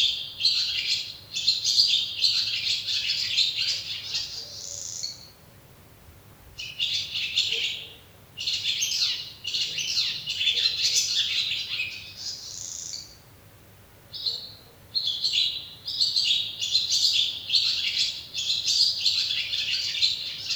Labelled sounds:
Barn Swallow (Hirundo rustica)
- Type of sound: song